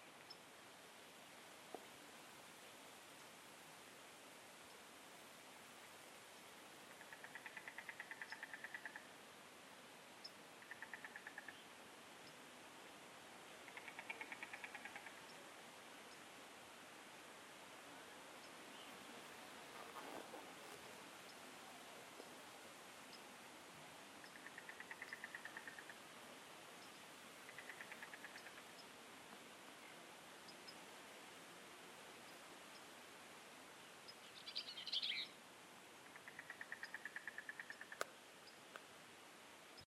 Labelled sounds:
Yellow-billed Cuckoo (Coccyzus americanus)
- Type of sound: call